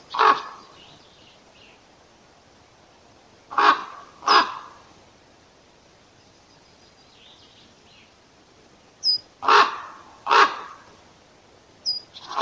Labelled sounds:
Northern Raven (Corvus corax)
- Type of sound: call